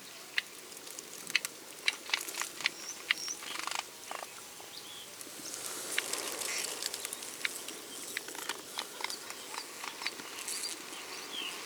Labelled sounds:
Bluethroat (Luscinia svecica)